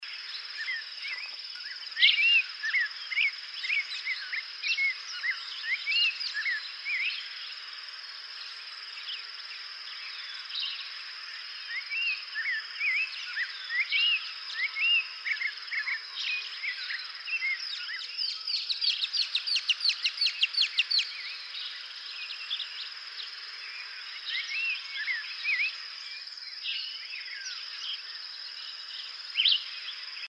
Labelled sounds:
Clay-colored Thrush (Turdus grayi)
- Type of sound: song
- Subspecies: grayi
- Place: Paval, Chiapas, Mexico
- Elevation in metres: 500
- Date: 2015-03-29 06:23
- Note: Phillips 1991 p. 68 gives Mapastepec for this subspecies, leaving it very close to linnaei at El Triunfo; not sure what is going on